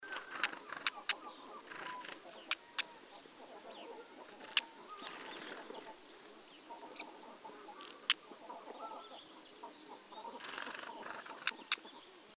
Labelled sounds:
White-throated Bush Chat (Saxicola insignis)
- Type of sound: call
- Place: Bayankhongorijn Khukh Nuur, Mongolia
- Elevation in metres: 3100
- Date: 2013-06-03 21:38